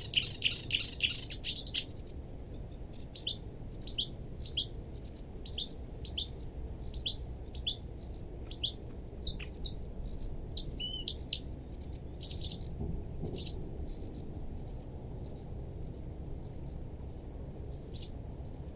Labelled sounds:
Marsh Warbler (Acrocephalus palustris)
- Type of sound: song